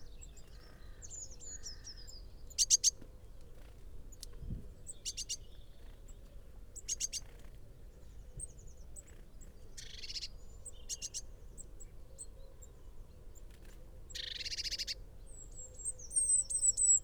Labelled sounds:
Eurasian Blue Tit (Cyanistes caeruleus)
- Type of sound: call, song
- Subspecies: obscurus
- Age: adult
- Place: Ryedale District (near West Lutton), North Yorkshire, England, United Kingdom
- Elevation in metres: 80
- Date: 2023-01-28 07:06
- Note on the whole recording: Blue tit call ... song ... not edited ... background noise